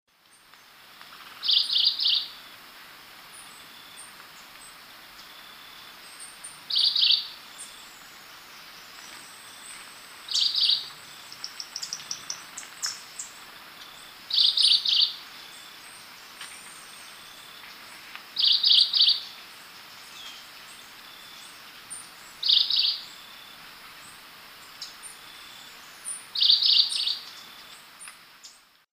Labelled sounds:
Orange-bellied Euphonia (Euphonia xanthogaster)
- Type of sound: song
- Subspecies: quitensis
- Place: Esmeraldas: San Vicente Alto, Cordillera de Lachas, Cotacachi-Cayapas Ecological Reserve, Ecuador
- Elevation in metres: 1750